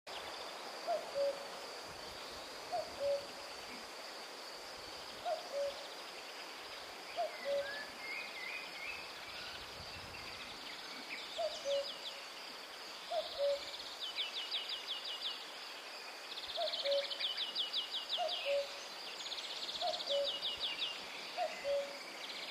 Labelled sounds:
Common Cuckoo (Cuculus canorus)
- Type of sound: song
- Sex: male
- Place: arroyo algarbe, hinojos, huelva, andalucía, Spain
- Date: 2016-04-14
- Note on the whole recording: Grabado a la orilla de un arroyo semiseco en bosque de álamos y algunos otros árboles con zarzas y otros matorrales